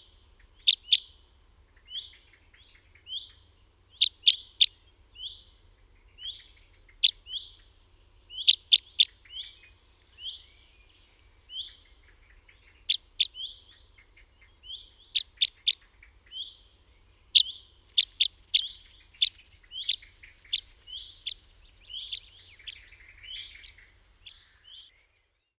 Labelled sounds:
Red Crossbill (Loxia curvirostra)